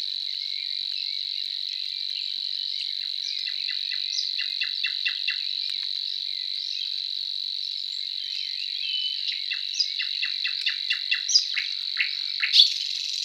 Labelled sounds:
Savi's Warbler (Locustella luscinioides)
- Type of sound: song